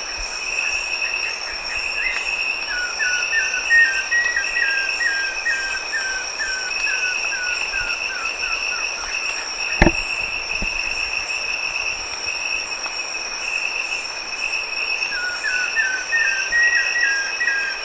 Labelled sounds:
Chocolate-backed Kingfisher (Halcyon badia)
- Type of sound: song